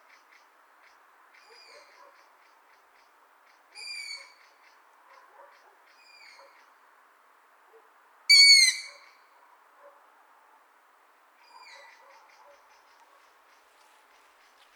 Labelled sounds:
Long-eared Owl (Asio otus)
- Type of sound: begging call